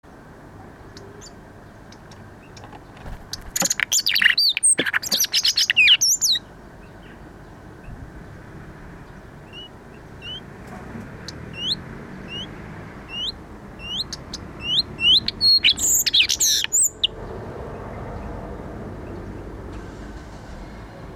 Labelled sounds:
Common Redstart (Phoenicurus phoenicurus)
- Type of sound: song
- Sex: male
- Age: adult
- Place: Башмачникова (near Cheboksary), gorod Cheboksary, Chuvashia, Russian Federation
- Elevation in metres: 160
- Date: 2020-05-18 04:30